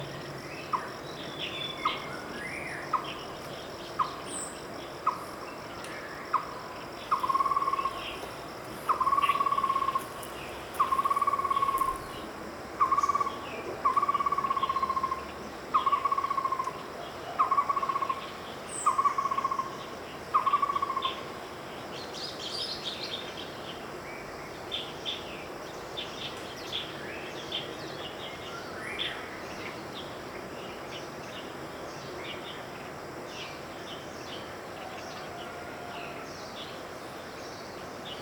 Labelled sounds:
Taiwan Barbet (Psilopogon nuchalis)
- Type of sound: call, song
- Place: Jiji Township, Nantou County, Taiwan Province, Taiwan
- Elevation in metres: 260
- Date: 2021-02-26 08:32